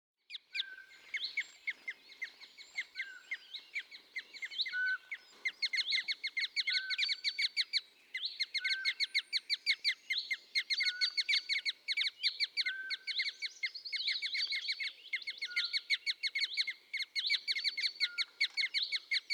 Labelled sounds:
Red Crossbill (Loxia curvirostra)
- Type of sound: alarm call, call
- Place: Tivedens National Park, Västergötland, Sweden
- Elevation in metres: 170
- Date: 2016-05-19 05:39